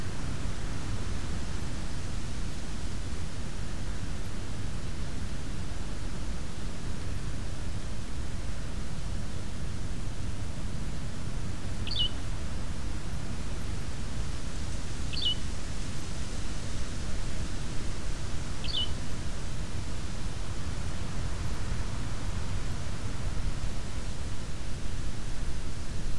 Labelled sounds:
Spinifexbird (Poodytes carteri)
- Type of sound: song
- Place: Honeymoon Range, Barkly Shire, Northern Territory, Australia
- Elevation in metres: 380
- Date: 2017-05-26 07:00